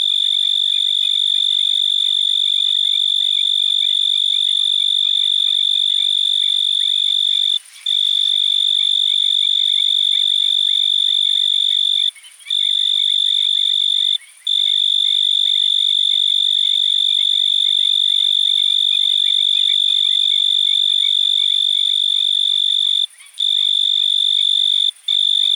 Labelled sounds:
Vineyard Mole-cricket (Gryllotalpa vineae)
- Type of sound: calling song